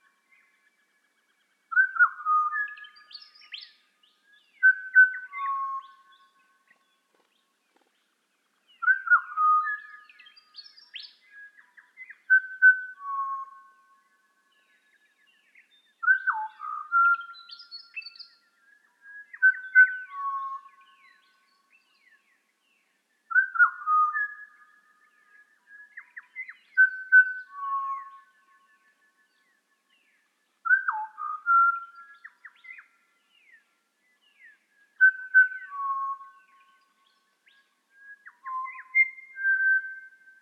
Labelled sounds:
Pied Butcherbird (Cracticus nigrogularis)
- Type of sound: song